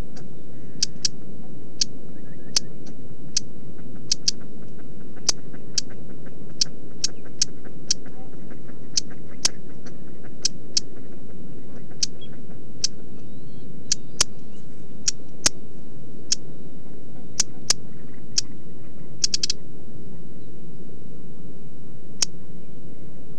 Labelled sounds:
Sedge Warbler (Acrocephalus schoenobaenus)
- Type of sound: call